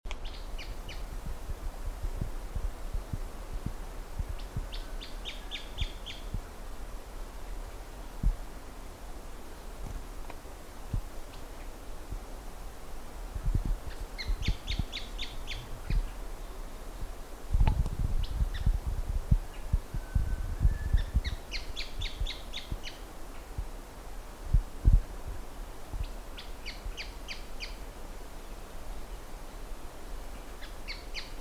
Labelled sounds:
White-throated Tyrannulet (Mecocerculus leucophrys)
- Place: SFF Iguaque, Colombia
- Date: 2001-06-12